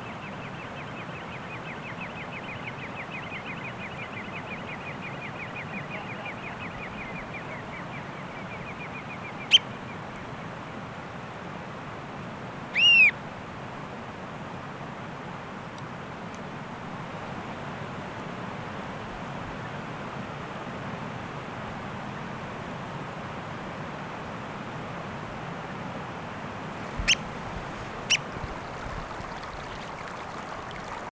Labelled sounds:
Diademed Sandpiper-Plover (Phegornis mitchellii)
- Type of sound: call